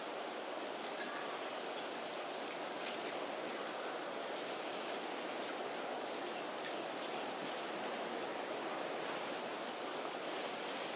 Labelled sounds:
Hawfinch (Coccothraustes coccothraustes)
- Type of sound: flight call
- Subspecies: coccothraustes
- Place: Knott End-on-Sea, Fylde, Lancashire, England, United Kingdom
- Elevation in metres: 0
- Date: 2017-10-29 08:13